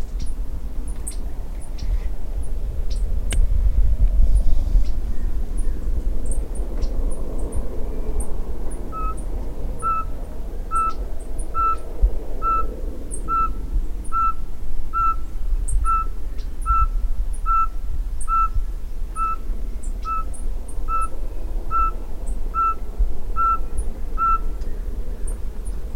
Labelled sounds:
Yungas Pygmy Owl (Glaucidium bolivianum)
- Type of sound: Call?